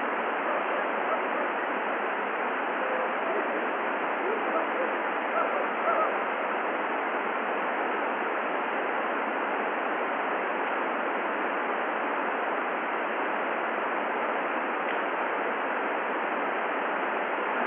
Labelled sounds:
African Wood Owl (Strix woodfordii)
- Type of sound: call